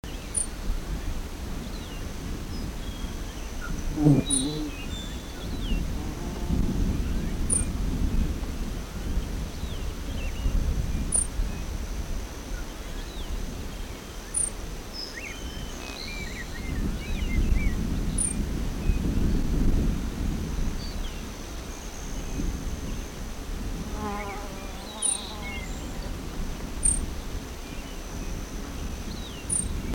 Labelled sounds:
Black-masked Finch (Coryphaspiza melanotis)
- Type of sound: song
- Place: Aguará Ñu, Canindeyú, Paraguay
- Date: 1997-11-15